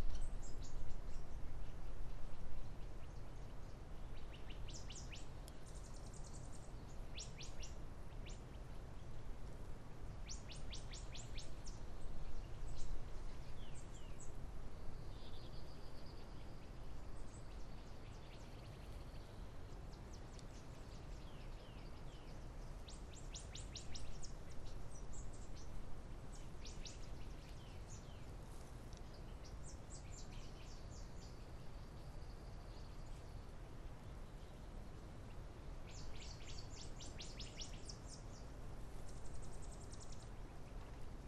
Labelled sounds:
Tit-like Dacnis (Xenodacnis parina)
- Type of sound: call